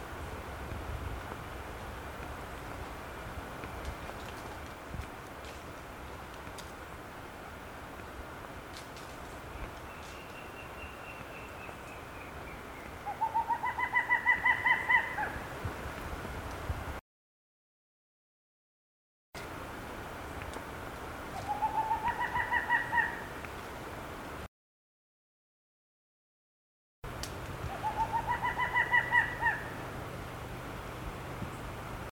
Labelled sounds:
Koepcke's Screech Owl (Megascops koepckeae)
- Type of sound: song